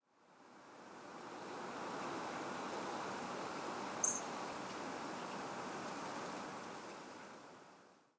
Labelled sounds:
Little Bunting (Emberiza pusilla)
- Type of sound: call, flight call
- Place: Tianlin Community, Shanghai, China
- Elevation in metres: 10
- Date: 2022-12-01 09:58